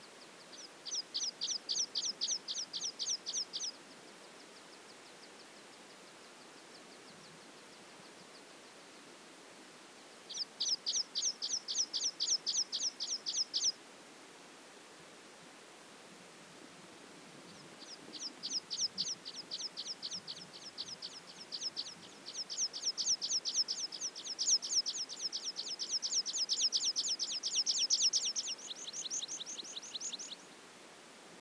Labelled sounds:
Water Pipit (Anthus spinoletta)
- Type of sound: song